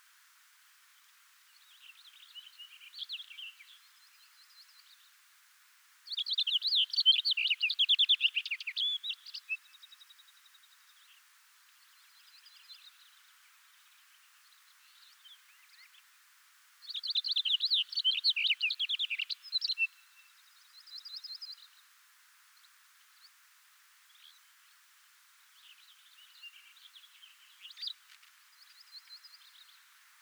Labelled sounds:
Cassin's Finch (Haemorhous cassinii)